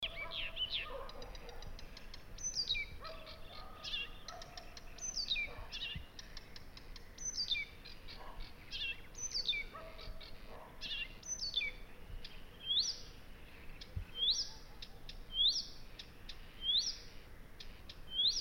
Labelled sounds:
Blyth's Reed Warbler (Acrocephalus dumetorum)
- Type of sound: song
- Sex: male
- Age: adult
- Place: Gmina Świątki (near Kalisty), Powiat olsztyński, Warmińsko-Mazurskie, Poland
- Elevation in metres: 80
- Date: 2023-06-09 00:00
- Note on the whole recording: Same bird as in XC808109